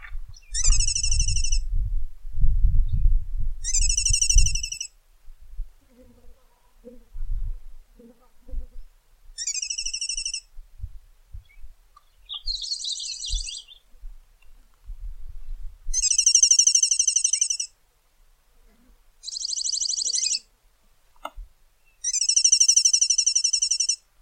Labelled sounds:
Tinkling Cisticola (Cisticola rufilatus)
- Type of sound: call